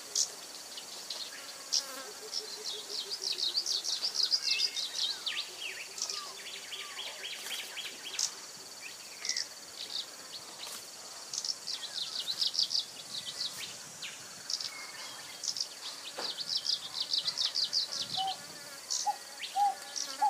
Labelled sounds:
Kamchatka Leaf Warbler (Phylloscopus examinandus)